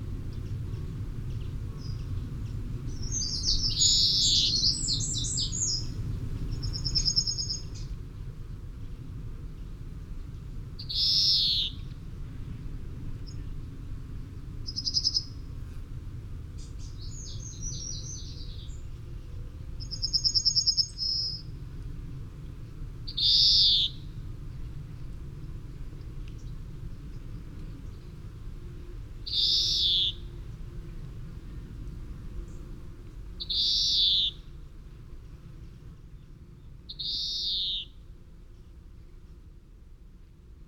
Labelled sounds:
European Greenfinch (Chloris chloris)
- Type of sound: call